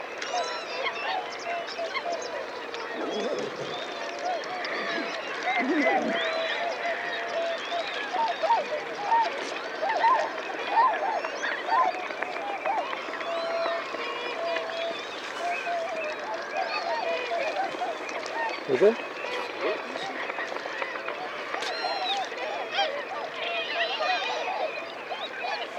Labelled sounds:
Tundra Swan (Cygnus columbianus)
- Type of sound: call